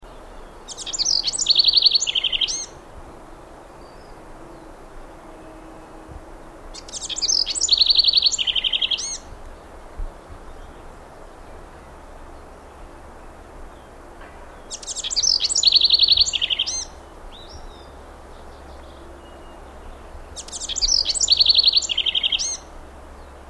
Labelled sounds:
House Wren (Troglodytes aedon)
- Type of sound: song
- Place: Rocky Mountain National Park, CO, United States
- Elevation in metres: 2000
- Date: 2009-07-01